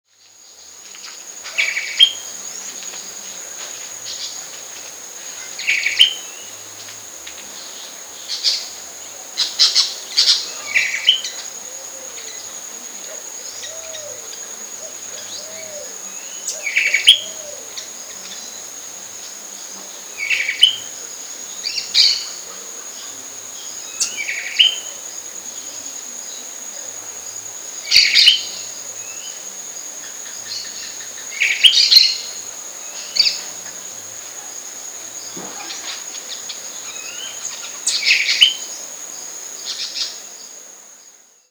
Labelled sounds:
Spot-crowned Euphonia (Euphonia imitans)
- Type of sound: song
- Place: Naranjito, Provincia de Puntarenas, Costa Rica
- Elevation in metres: 170
- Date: 2016-10-25 16:15
- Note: Male singing naturally. Spot crowned euphonia -- Euphonia imitans. Villa Nueva, Quepos COsta Rica. JOhan CHaves Oct 25th 2016 Background orange chinned parakeet, clay colored thrush and Pale vented pigeon